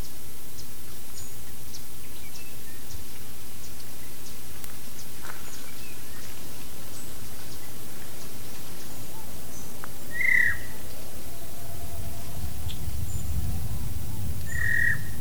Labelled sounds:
Lesser Ground Cuckoo (Morococcyx erythropygus)
- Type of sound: song?